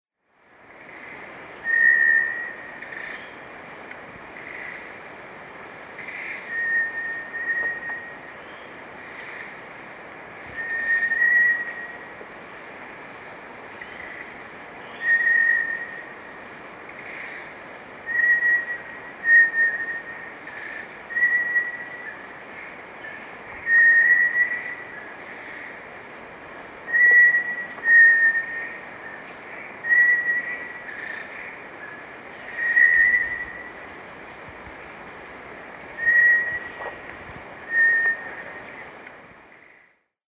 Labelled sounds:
Bartlett's Tinamou (Crypturellus bartletti)
- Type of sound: calls
- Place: Orellana: 'Tiputini Biodiversity Station', Ecuador
- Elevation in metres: 235